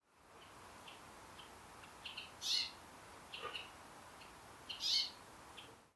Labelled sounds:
Brambling (Fringilla montifringilla)
- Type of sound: call
- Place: Minde, Bergen, Vestland, Norway
- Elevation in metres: 90
- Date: 2022-01-06 15:15